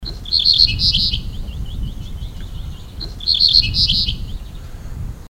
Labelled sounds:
Cinereous Bunting (Emberiza cineracea)
- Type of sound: song
- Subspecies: semenowi
- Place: Eskiköy Köyü, Sincik, Adıyaman, Turkey
- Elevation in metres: 1200
- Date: 2011-05-18 12:00